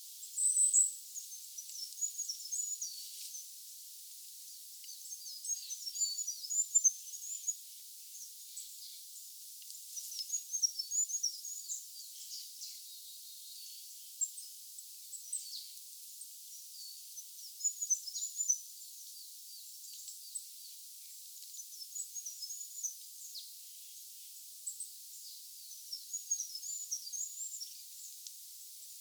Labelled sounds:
Goldcrest (Regulus regulus)